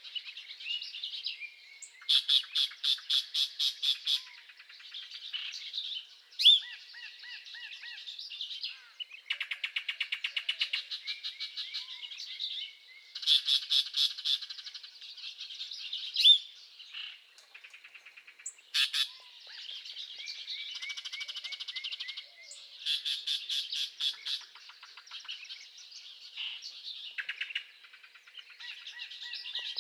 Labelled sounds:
Yellow-breasted Chat (Icteria virens)
- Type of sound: dawn song